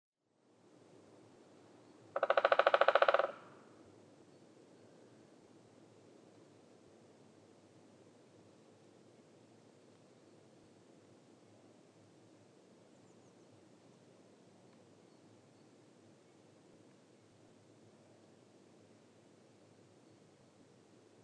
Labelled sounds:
Eurasian Three-toed Woodpecker (Picoides tridactylus)
- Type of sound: drumming
- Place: Lunsen, Uppland, Sweden
- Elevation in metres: 70
- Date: 2013-03-14 06:25